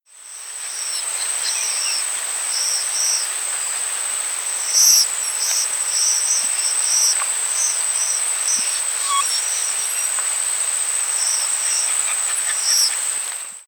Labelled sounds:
Neotropical Palm Swift (Tachornis squamata)
- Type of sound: flight call
- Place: Roura, Beauséjour, French Guiana
- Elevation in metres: 110
- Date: 2020-05-16 18:00